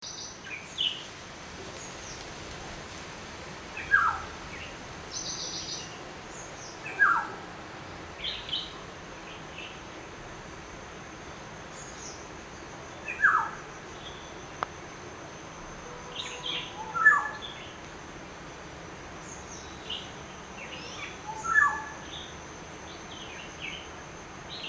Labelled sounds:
Black-hooded Oriole (Oriolus xanthornus)
- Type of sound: call
- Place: Manipal, Udupi, Karnataka, India
- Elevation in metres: 100
- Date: 2018-07-22 12:30